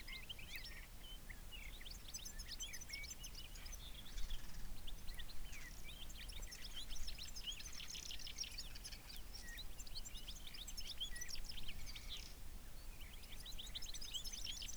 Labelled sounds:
European Goldfinch (Carduelis carduelis)
- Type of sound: song